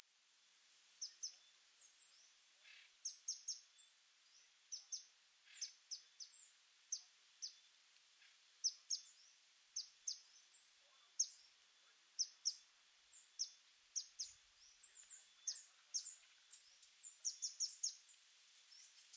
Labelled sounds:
Olive-bellied Sunbird (Cinnyris chloropygius)
- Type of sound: call
- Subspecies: kempi
- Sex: male
- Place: Libassa Ecolodge, Margibi, Liberia
- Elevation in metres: 10
- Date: 2015-05-30 17:45
- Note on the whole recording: Same bird as XC247702